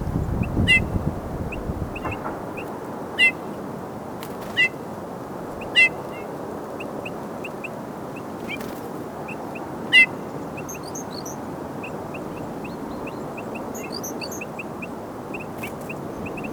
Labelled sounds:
Eurasian Bullfinch (Pyrrhula pyrrhula)
- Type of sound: call